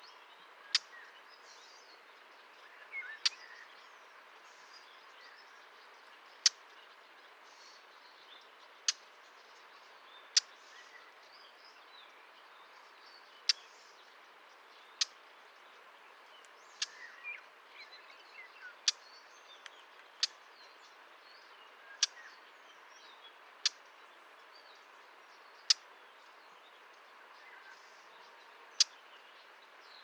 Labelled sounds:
Blyth's Reed Warbler (Acrocephalus dumetorum)
- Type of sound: call
- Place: Uchterek, Bostanlik District, Tashkent Region, Uzbekistan
- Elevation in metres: 1300
- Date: 2006-05-22 07:30
- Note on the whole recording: Scattered shrubs and trees in hills. Normalised, 12dB HP 800Hz